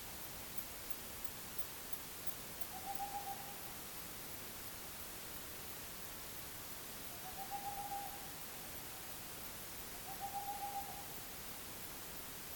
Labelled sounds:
Boreal Owl (Aegolius funereus)